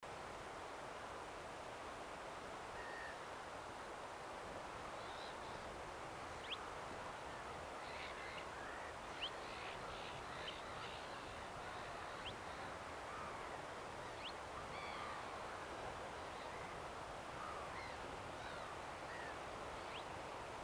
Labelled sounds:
Kentish Plover (Charadrius alexandrinus)
- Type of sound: alarm call
- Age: adult
- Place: Cayeux-sur-Mer, Somme, Hauts-de-France, France
- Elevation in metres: 10
- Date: 2020-06-20 14:30